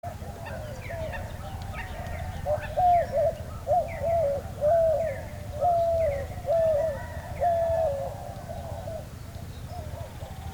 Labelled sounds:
White-winged Dove (Zenaida asiatica)
- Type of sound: song
- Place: Chomes, Puntarenas, Costa Rica
- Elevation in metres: 0
- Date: 2017-01-24 06:00